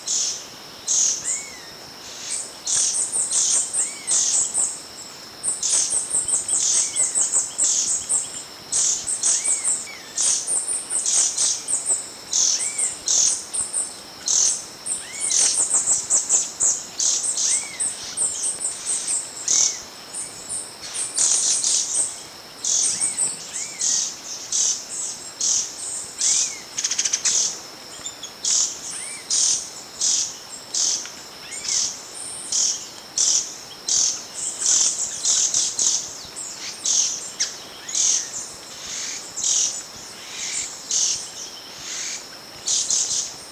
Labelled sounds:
Mindanao White-eye (Heleia goodfellowi)
- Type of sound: alarm call
- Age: adult
- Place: Davao City, Davao del Sur, Davao Region, Philippines
- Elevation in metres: 1200
- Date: 1985-03-22 13:00
- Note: Small group in middle storey of forest ,along Peak Trail on slopes of Mount Talomo